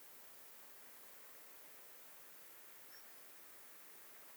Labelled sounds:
Common Sandpiper (Actitis hypoleucos)
- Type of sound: nocturnal flight call
- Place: Arrondissement Brugge (near Brugge), West-Vlaanderen, Vlaams Gewest, Belgium
- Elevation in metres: 10
- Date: 2024-04-29 00:30